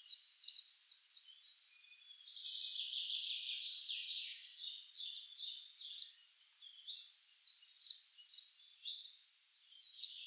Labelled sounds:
Common Firecrest (Regulus ignicapilla)
- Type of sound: song